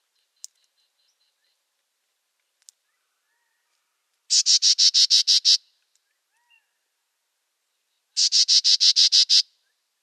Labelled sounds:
Black-tailed Gnatcatcher (Polioptila melanura)